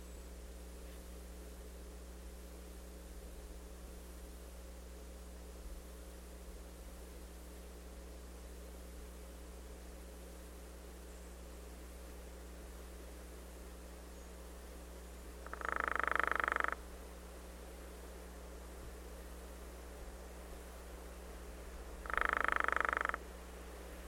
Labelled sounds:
Red-breasted Sapsucker (Sphyrapicus ruber)
- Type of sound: drumming